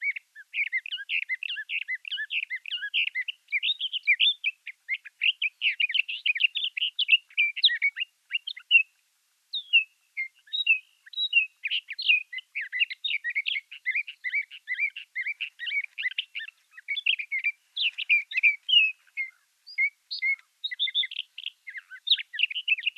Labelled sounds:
Sage Thrasher (Oreoscoptes montanus)
- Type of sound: song